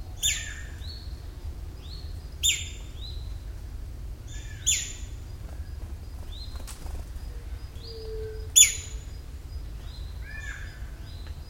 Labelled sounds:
Russet-winged Spadebill (Platyrinchus leucoryphus)
- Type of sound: call